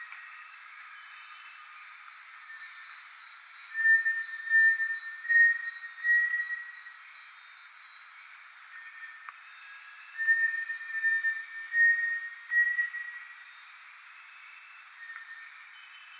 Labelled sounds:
Bartlett's Tinamou (Crypturellus bartletti)
- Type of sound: song